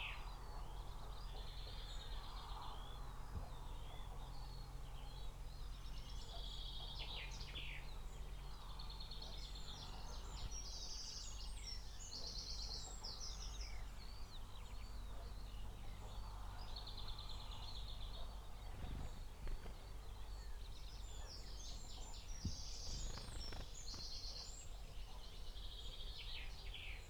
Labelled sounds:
Willow Warbler (Phylloscopus trochilus)